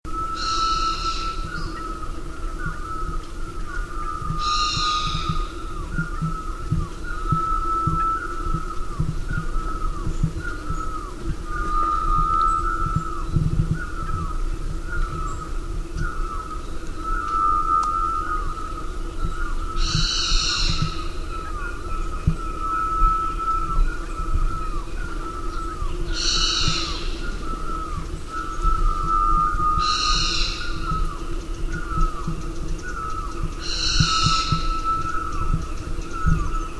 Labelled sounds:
Rufous-throated Partridge (Arborophila rufogularis)
- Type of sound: song
- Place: Yingkiong, Arunachal Pradesh, India
- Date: 2006-03-22